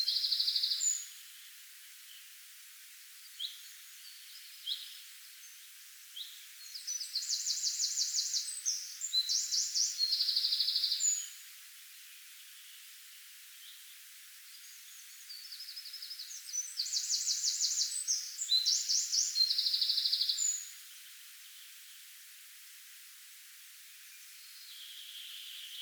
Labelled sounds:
Eurasian Wren (Troglodytes troglodytes)
- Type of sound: song